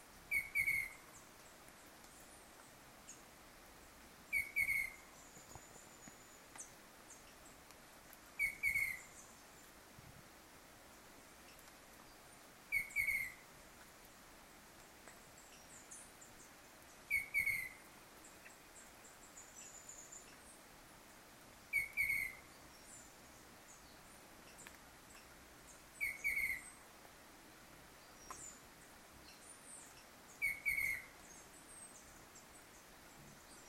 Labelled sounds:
Equatorial Antpitta (Grallaria saturata)
- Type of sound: song